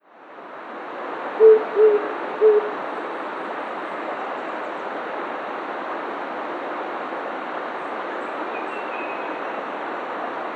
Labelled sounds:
Amethyst Brown Dove (Phapitreron amethystinus)
- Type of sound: song
- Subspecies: amethystinus
- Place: Calanasan - Claveria Road, Claveria, Cagayan Valley, Philippines
- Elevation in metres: 500
- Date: 2024-03-25 11:09